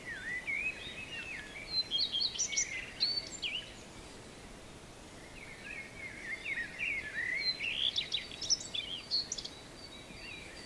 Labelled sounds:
Common Redstart (Phoenicurus phoenicurus)
- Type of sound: song
- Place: Möja, Värmdö, Stockholms län, Sweden
- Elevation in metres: 20
- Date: 2017-05-29 02:30